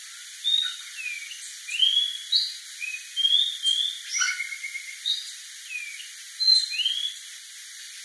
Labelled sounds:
Epaulet Oriole (Icterus cayanensis)
- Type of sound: song
- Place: Cristalino Jungle Lodge, MT, Brazil
- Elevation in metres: 260
- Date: 2017-10-12 06:00